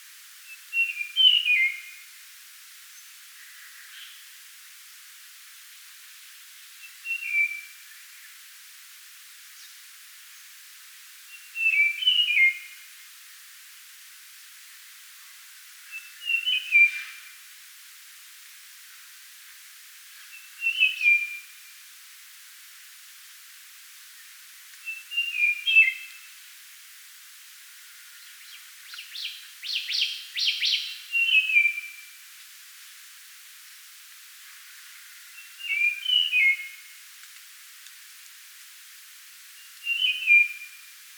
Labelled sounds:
Olive-flanked Ground Robin (Cossypha anomala)
- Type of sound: song
- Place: Dibililo camp, Mafwemiro forest, Mpwapwa, Dodoma Region, Tanzania
- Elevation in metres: 1972
- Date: 2019-06-10 07:14